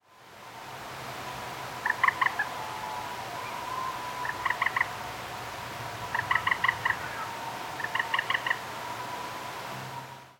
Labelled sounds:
Common Moorhen (Gallinula chloropus)
- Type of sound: nocturnal flight call
- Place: Acquapendente, Italy
- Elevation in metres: 400
- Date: 2024-04-04 23:55